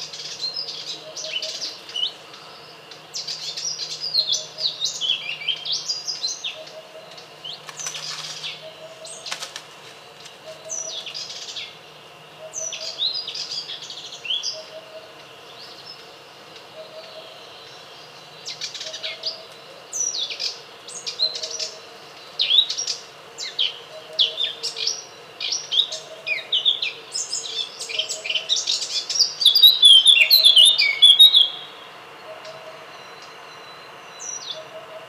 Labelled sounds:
Eurasian Blackcap (Sylvia atricapilla)